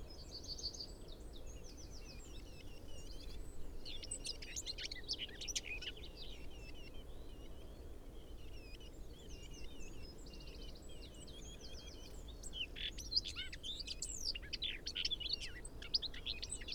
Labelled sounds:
Common Whitethroat (Curruca communis)